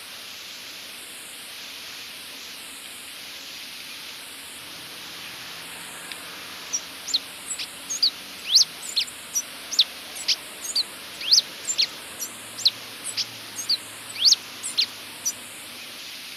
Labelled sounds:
Grey-throated Warbling Finch (Microspingus cabanisi)
- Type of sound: song